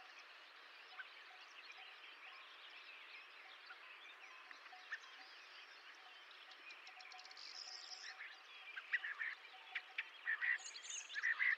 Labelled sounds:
Common Quail (Coturnix coturnix)
- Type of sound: song